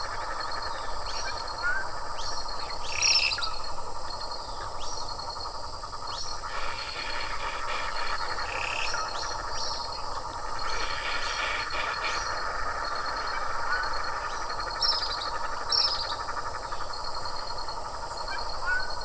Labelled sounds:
Greater Ani (Crotophaga major)
- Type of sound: call